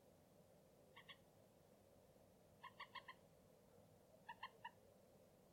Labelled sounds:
Common Moorhen (Gallinula chloropus)
- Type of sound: nocturnal flight call
- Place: Saja and Nansa valleys (near Puente San Miguel), Cantabria, Cantabria, Spain
- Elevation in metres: 40
- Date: 2020-03-28 00:45